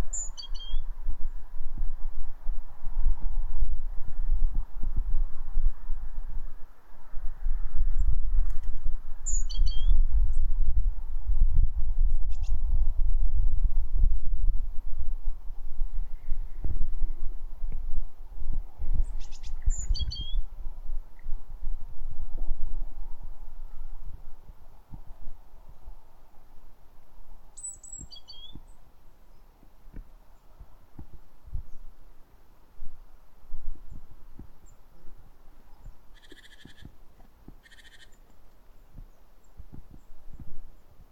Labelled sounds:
Great Tit (Parus major)
- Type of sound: call